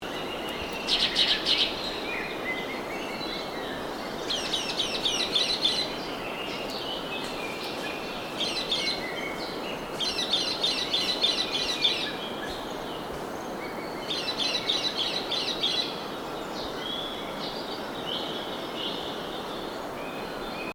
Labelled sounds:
Sultan Tit (Melanochlora sultanea)
- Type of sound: song
- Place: Bompu, Arunachal Pradesh, India
- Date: 2009-02-17